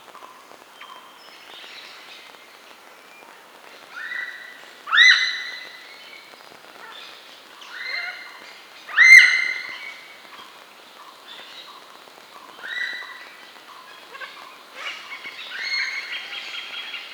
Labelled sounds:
Tickell's Brown Hornbill (Anorrhinus tickelli)
- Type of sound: call